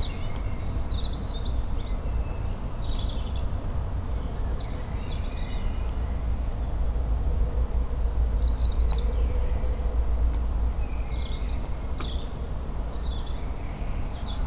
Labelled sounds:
European Robin (Erithacus rubecula)
- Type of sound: song